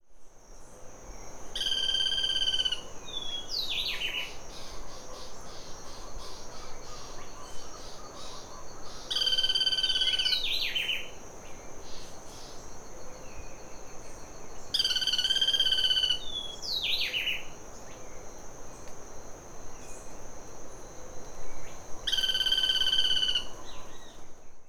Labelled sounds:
Chestnut-crowned Foliage-gleaner (Automolus rufipileatus)
- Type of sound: song
- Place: Bosque El Algarrobo, Vereda San Pedro, Tamara, Casanare, Colombia
- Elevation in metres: 560
- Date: 2015-03-24 07:40
- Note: ID accurancy: 75%. Habitat: Bosque de Vega. Distance to mic: 5 m. Tascam DR-100MKII. Reference: 150324_2179